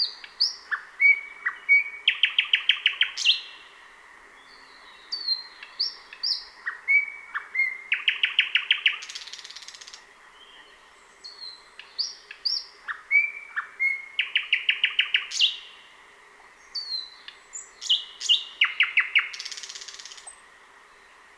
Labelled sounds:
Thrush Nightingale (Luscinia luscinia)
- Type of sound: song